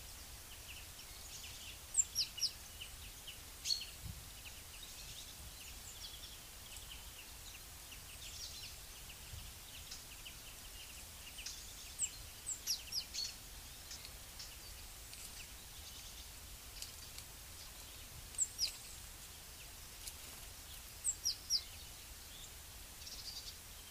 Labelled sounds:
Great Tit (Parus major)
- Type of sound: call